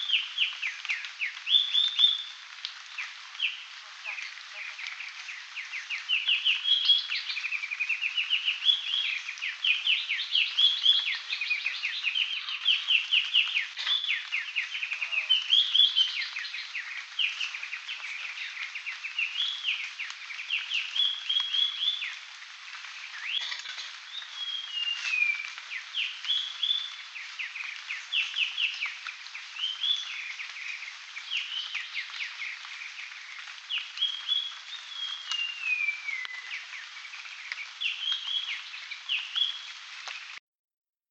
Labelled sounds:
Moustached Babbler (Malacopteron magnirostre)